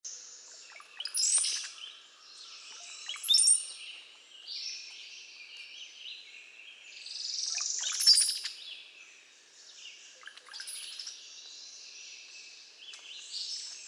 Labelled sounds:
Brown-headed Cowbird (Molothrus ater)
- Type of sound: call, song
- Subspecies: ater
- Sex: female, male
- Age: adult
- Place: Reelfoot National Wildlife Refuge, Tennessee, United States
- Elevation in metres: 100
- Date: 2023-05-12 07:38
- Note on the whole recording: about ten birds, multiples of both sexes, a tight flock moving around, 10-20m up on perches in flooded forest, interacting together; some single gurgle songs and rattles, but also some group vocal dynamics with overlapping calls (especially rattles) and songs; see also XC815102 for a similar situation minutes later